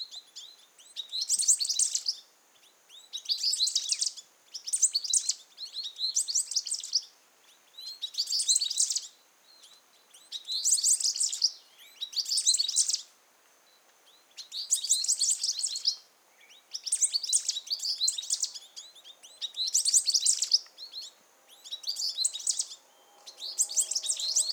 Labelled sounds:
Plumbeous Euphonia (Euphonia plumbea)